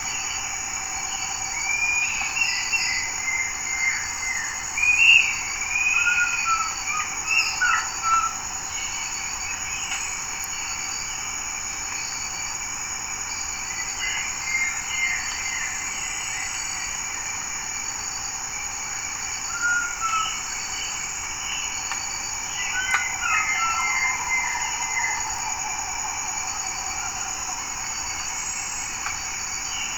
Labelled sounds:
Large-headed Flatbill (Ramphotrigon megacephalum)
- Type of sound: song